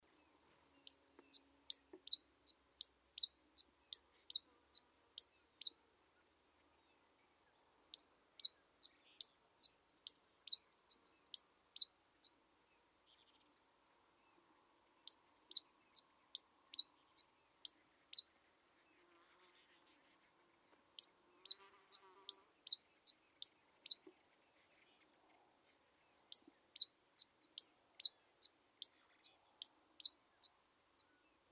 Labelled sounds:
White-vented Violetear (Colibri serrirostris)
- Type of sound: song
- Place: Mucugê, Chapada Diamantina, Bahia, Brazil
- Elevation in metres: 1100
- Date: 2002-07-19 17:04
- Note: Road to Andara’. Campo rupestre